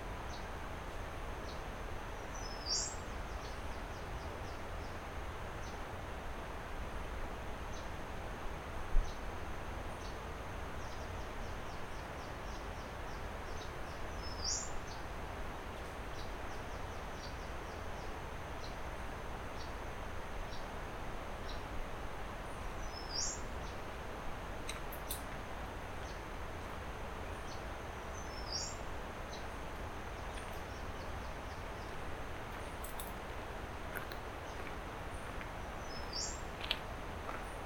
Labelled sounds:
Canebrake Wren (Cantorchilus zeledoni)
- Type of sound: masl approx song